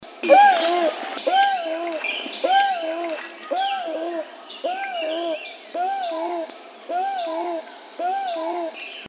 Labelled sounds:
Giant Ibis (Pseudibis gigantea)
- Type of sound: flight call
- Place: Tmat Boey, Preah Vihear Province, Cambodia
- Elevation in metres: 70
- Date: 2013-03-07 06:15